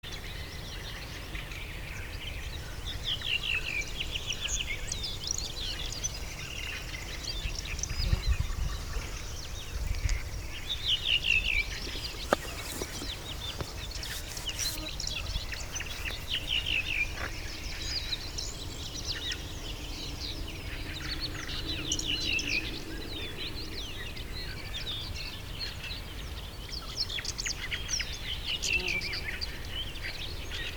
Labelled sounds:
Redwing (Turdus iliacus)
- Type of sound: song
- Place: Mariinsko-Posadskiy rayon, Chuvashia, Russian Federation
- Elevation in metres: 50
- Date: 2017-05-24 06:00